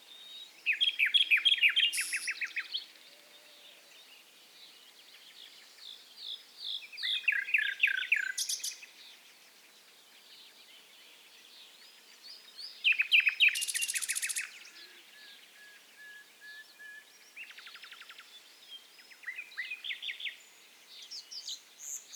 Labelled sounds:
Common Nightingale (Luscinia megarhynchos)
- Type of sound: song